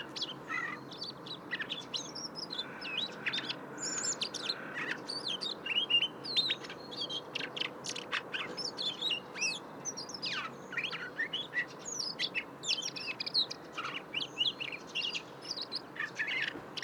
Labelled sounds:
Siberian Rubythroat (Calliope calliope)
- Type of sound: subsong